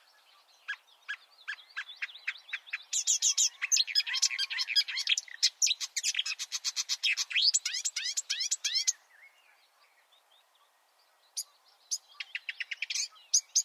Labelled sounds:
Marsh Warbler (Acrocephalus palustris)
- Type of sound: song